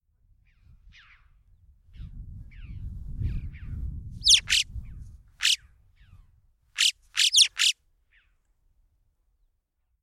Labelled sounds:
Alpine Chough (Pyrrhocorax graculus)
- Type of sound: call
- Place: Liébana (near Camaleño), Cantabria, Cantabria, Spain
- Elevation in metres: 1800
- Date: 2016-05-20 15:30